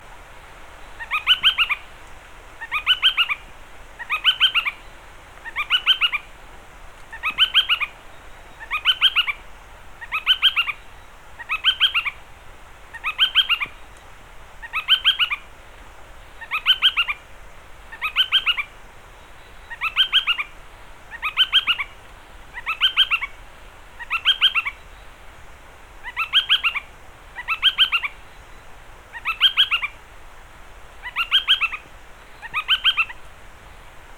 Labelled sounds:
Caracas Tapaculo (Scytalopus caracae)
- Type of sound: song
- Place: Colonia Tovar area, Aragua, Venezuela
- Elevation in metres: 1800
- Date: 1996-06-30 18:00
- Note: ID certainty 100%. (Archiv. tape 45 side A track 29 seq. B)